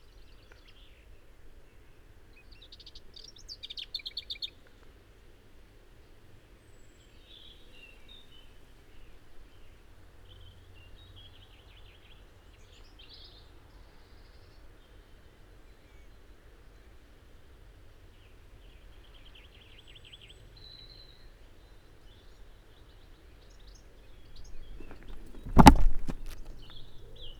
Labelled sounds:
Lesser Whitethroat (Curruca curruca)
- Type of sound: song
- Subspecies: curruca
- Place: Ryedale District (near Helperthorpe), North Yorkshire, England, United Kingdom
- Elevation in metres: 80
- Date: 2020-05-13 07:47